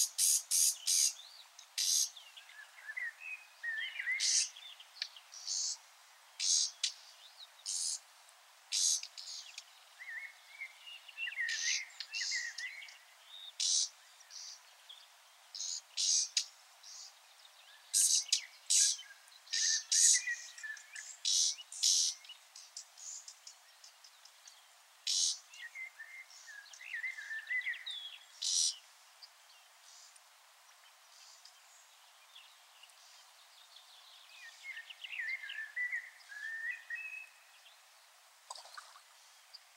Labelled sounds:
Whinchat (Saxicola rubetra)
- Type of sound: call